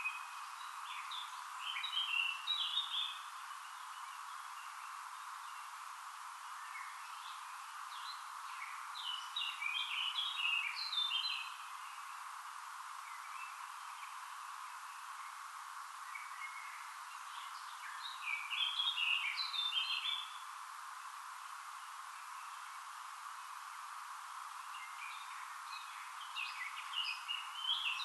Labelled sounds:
Eurasian Blackcap (Sylvia atricapilla)
- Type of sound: song